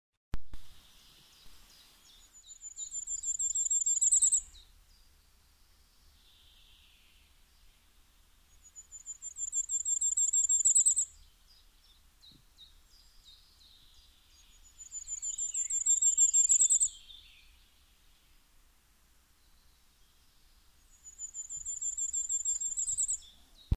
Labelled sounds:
Common Firecrest (Regulus ignicapilla)
- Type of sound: song
- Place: Brandenburg (near Rietz-Neuendorf), Brandenburg, Germany
- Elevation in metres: 50
- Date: 2017-05-16 05:30